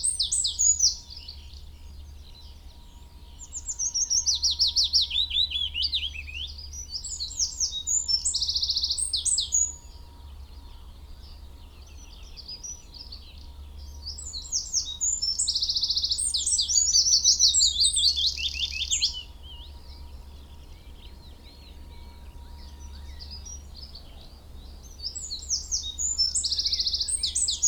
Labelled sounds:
Willow Warbler (Phylloscopus trochilus)
- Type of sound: song